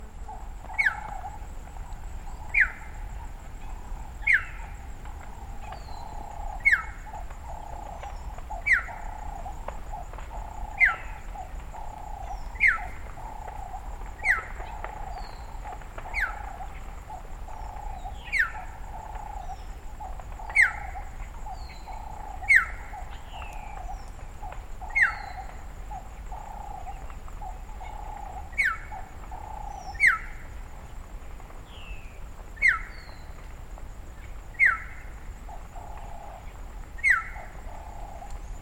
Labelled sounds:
Black-headed Oriole (Oriolus larvatus)
- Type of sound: call
- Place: Manyoni, Singida, Tanzania
- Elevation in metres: 1400
- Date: 2014-07-30 18:20